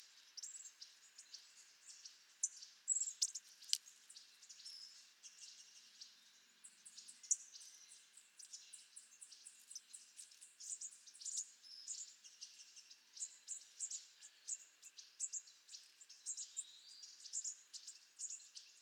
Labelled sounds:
American Bushtit (Psaltriparus minimus)
- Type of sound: call
- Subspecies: melanotis
- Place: Coyoacán (near Ciudad de México), Ciudad de México, Mexico
- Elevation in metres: 2200
- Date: 2021-10-29 07:30